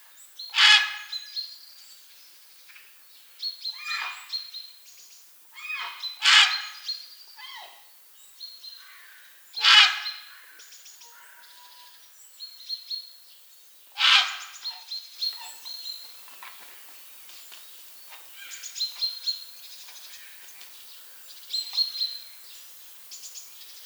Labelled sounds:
Grey Heron (Ardea cinerea)
- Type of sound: call